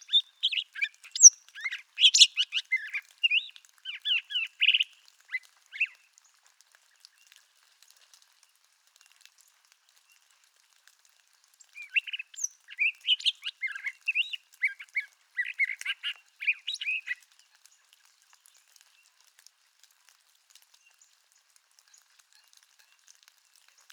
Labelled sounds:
Curve-billed Thrasher (Toxostoma curvirostre)
- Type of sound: song